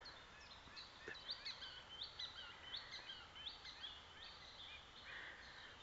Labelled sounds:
Green Sandpiper (Tringa ochropus)
- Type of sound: flight call
- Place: Poretskiy rayon, Chuvashia, Russian Federation
- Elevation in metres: 80
- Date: 2013-04-21 08:00